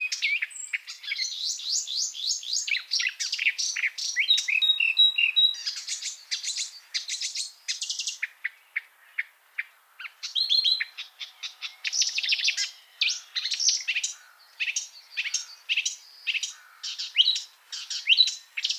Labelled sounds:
Marsh Warbler (Acrocephalus palustris)
- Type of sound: imitation, song
- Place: Egelsee, Hofstetten Landsberg am Lech, Upper Bavaria, Bavaria, Germany
- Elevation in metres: 650
- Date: 2022-06-04 06:03